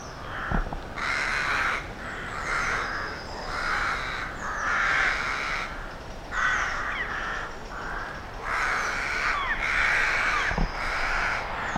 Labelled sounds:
Rook (Corvus frugilegus)
- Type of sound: alarm call, call
- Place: Berwick Manor Farm (near Lympne), Kent, England, United Kingdom
- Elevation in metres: 80
- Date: 2023-04-13 09:30